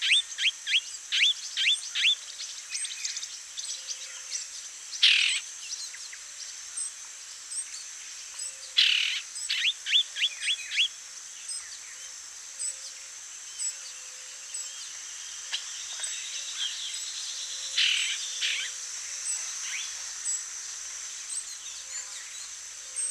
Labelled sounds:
Black-capped Donacobius (Donacobius atricapilla)
- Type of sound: song